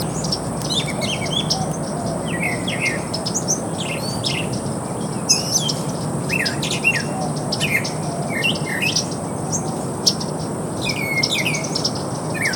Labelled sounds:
Brown Thrasher (Toxostoma rufum)
- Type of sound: song
- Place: Capitol Lake, Baton Rouge, Louisiana, United States
- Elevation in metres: 10
- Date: 2017-03-03 09:30